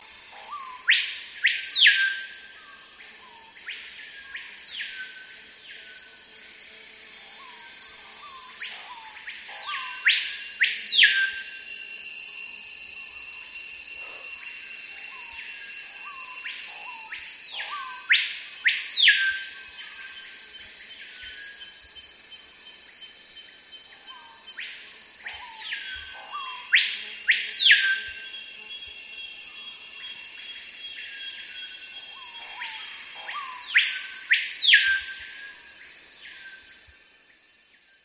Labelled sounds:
Screaming Piha (Lipaugus vociferans)
- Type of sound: song
- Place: Saül, French Guiana
- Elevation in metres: 220
- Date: 2017-08-25 10:30
- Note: Sentier Grand Boeuf Mort